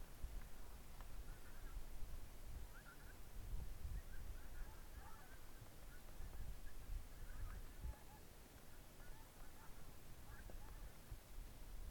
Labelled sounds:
Pink-footed Goose (Anser brachyrhynchus)
- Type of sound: flight call
- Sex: female, male
- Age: adult
- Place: Mullach Mor, Isle of Rum, Scotland, United Kingdom
- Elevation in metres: 110
- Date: 2021-04-11 09:10
- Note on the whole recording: Distant flock of 150+ flying low over the sea